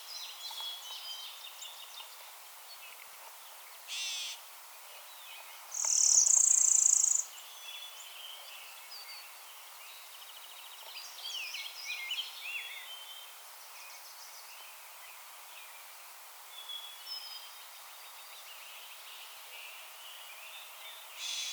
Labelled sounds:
Blue-winged Warbler (Vermivora cyanoptera)
- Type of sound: song